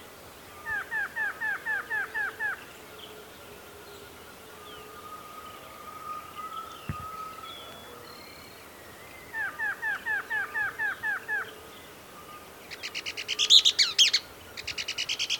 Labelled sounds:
Mouse-colored Tyrannulet (Phaeomyias murina)
- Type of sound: song